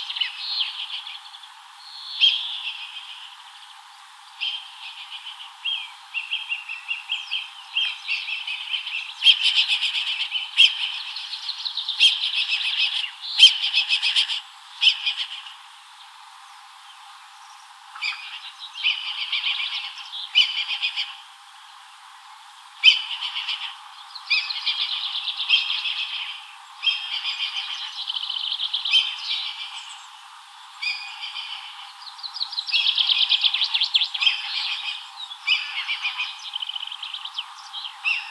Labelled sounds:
Black Kite (Milvus migrans)
- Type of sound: alarm call